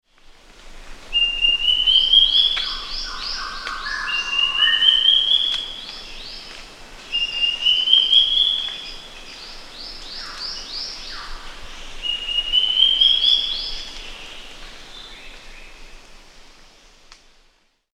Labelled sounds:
Square-tailed Drongo-Cuckoo (Surniculus lugubris)
- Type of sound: song
- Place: Cuc Phuong, Vietnam
- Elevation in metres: 200